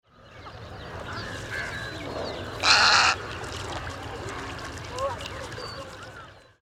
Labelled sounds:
Little Egret (Egretta garzetta)